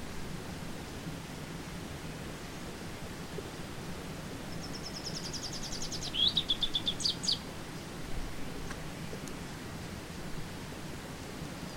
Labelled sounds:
Common Chaffinch (Fringilla coelebs)
- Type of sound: subsong